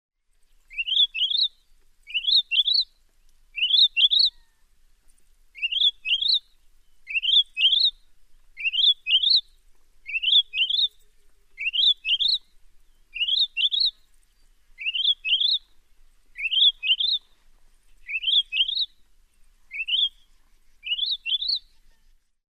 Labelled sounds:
Yellow-throated Longclaw (Macronyx croceus)
- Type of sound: song
- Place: Queen Elizabeth National Park, Uganda
- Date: 2022-06-22 16:00